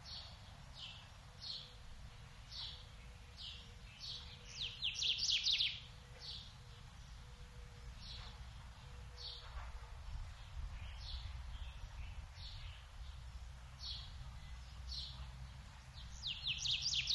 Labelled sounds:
House Bunting (Emberiza sahari)
- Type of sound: song